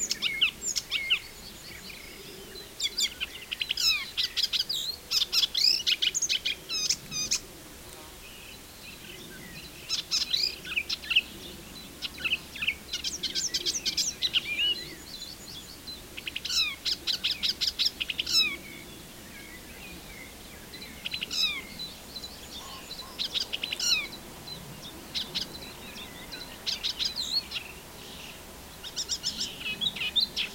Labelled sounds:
Icterine Warbler (Hippolais icterina)
- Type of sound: song